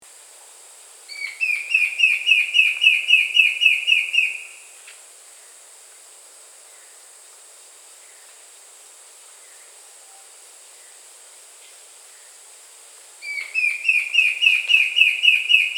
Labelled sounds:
Sooty Antbird (Percnostola fortis)
- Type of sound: song
- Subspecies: fortis
- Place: Yasuní Research Station, Parque Nacional Yasuní, Orellana, Ecuador
- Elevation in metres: 280
- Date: 2008-01-04 11:30